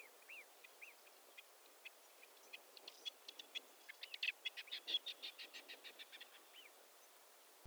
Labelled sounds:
Rock Partridge (Alectoris graeca)
- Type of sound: song
- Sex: male
- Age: adult
- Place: Briançonnais, France
- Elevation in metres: 2100
- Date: 2023-06-19 09:30
- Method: in the hand